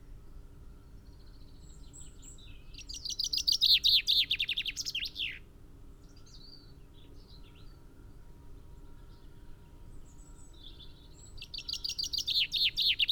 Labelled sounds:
Common Chaffinch (Fringilla coelebs)
- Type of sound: song
- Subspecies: coelebs
- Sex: male
- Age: adult
- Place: Ryedale District (near Weaverthorpe), North Yorkshire, England, United Kingdom
- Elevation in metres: 110
- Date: 2021-03-07 08:22